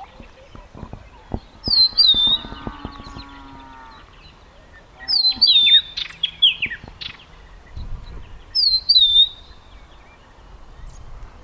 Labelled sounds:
Rufous-naped Lark (Mirafra africana)
- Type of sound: call